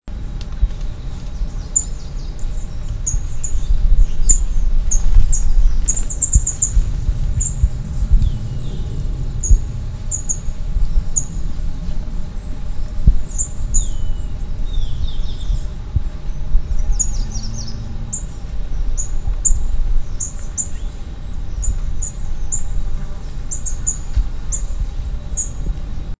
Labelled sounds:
Flame-faced Tanager (Tangara parzudakii)
- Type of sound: song
- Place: Tena, Laguna de pedro palo, Cundinamarca, Colombia
- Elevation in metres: 2000
- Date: 2011-12-19 08:00